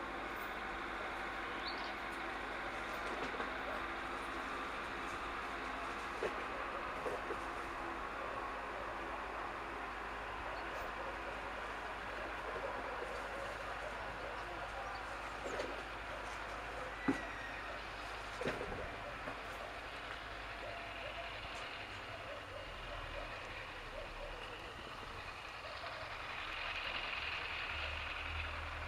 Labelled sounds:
Black Redstart (Phoenicurus ochruros)
- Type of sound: song